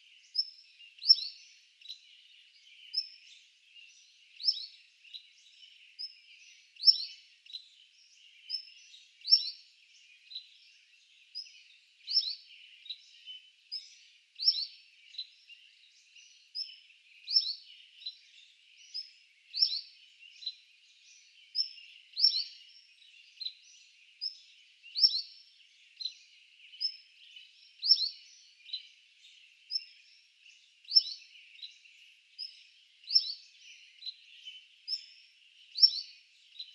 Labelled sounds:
Cordilleran Flycatcher (Empidonax occidentalis)
- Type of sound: song